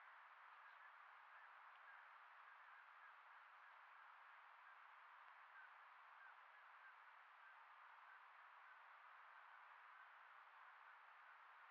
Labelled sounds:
Common Scoter (Melanitta nigra)
- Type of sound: nocturnal flight call
- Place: Southfield Golf Course, Oxford, Oxfordshire, Great Britain, United Kingdom
- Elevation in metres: 90
- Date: 2021-03-24 21:30